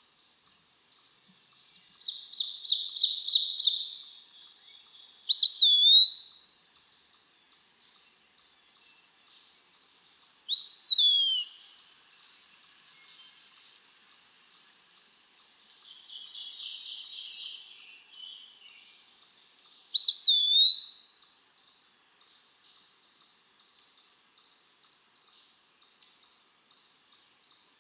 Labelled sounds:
Eastern Wood Pewee (Contopus virens)
- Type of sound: song